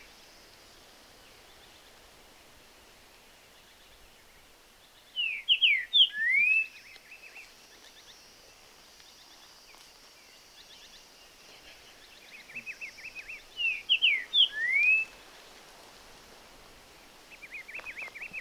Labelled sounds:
Green-winged Saltator (Saltator similis)
- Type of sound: song